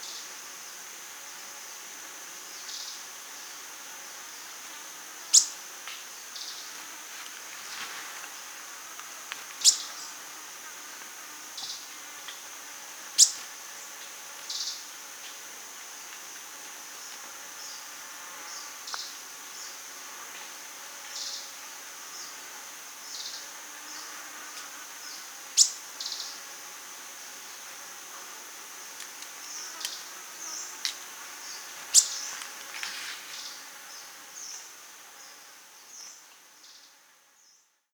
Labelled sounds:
Mrs. Gould's Sunbird (Aethopyga gouldiae)
- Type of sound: call